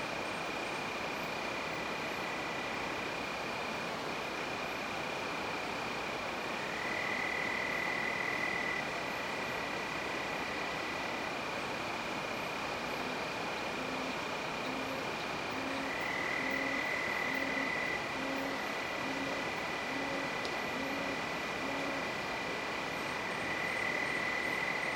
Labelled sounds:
Papuan Frogmouth (Podargus papuensis)
- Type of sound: song
- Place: "Ambua Lodge" area, Southern Highlands Province, Papua New Guinea
- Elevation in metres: 2080
- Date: 1999-08-04 01:00
- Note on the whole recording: Reference: 1999: 59:34-1:00:46